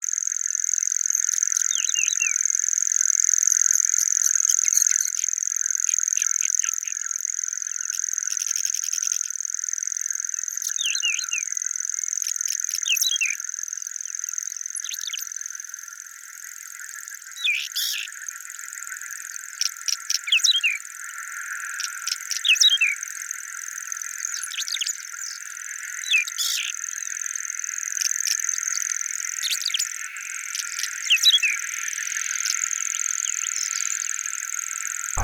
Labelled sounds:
Whinchat (Saxicola rubetra)
- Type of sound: song
- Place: Menzelinsk, Menzelinskiy rayon, Respublika Tatarstan, Russian Federation
- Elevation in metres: 60
- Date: 2016-05-08 03:00